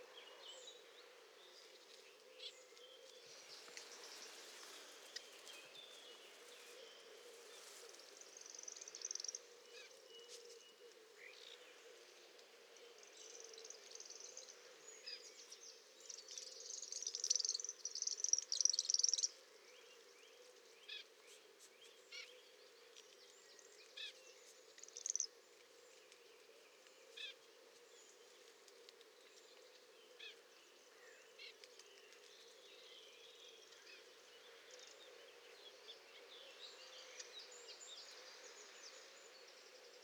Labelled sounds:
Common Grasshopper Warbler (Locustella naevia)